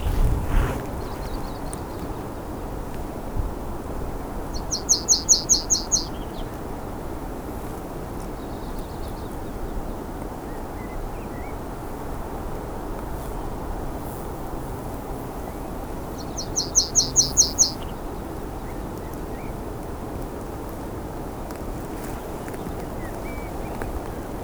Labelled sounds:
White-capped Bunting (Emberiza stewarti)
- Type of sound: song